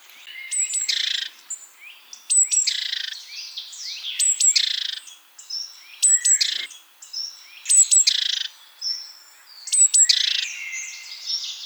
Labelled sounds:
Great Tit (Parus major)
- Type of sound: aberrant, alarm call
- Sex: female, male
- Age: adult
- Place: NG Seeholz Landsberg (near Dießen am Ammersee), Upper Bavaria, Bavaria, Germany
- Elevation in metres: 550
- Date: 2024-02-18 09:26
- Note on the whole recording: a pair of Great Tits approach me in warning. After night-time rain, heavy fog at sunrise, which is slow to lift. The spring snowflakes begin to bloom